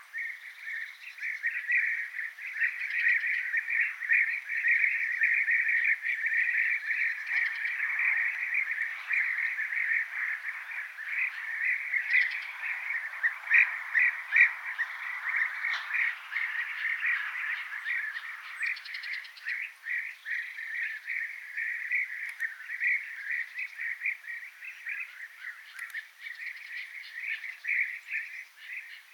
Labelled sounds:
European Bee-eater (Merops apiaster)
- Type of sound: flight call